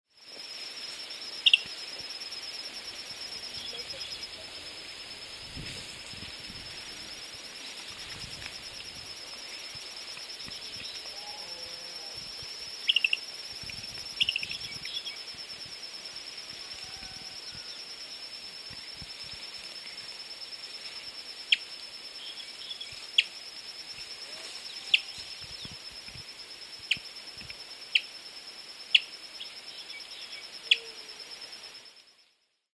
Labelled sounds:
Galapagos Flycatcher (Myiarchus magnirostris)
- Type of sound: call
- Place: Floreana, Galapagos, Ecuador
- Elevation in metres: 335
- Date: 2008-07-28 07:45